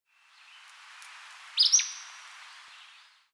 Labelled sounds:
Acadian Flycatcher (Empidonax virescens)
- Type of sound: song
- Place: Crow's Nest Natural Area Preserve, Stafford County, Virginia, United States
- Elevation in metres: 50
- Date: 2017-06-18 10:00
- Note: Field Number: VA2017 JRS 43; song (x1)